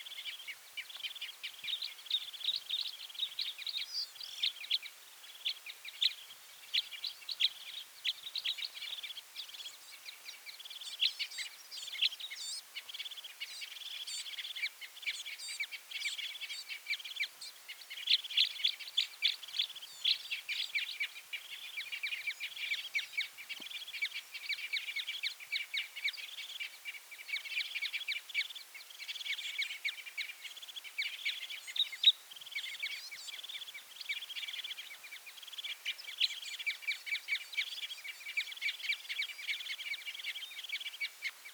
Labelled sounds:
Red Crossbill (Loxia curvirostra)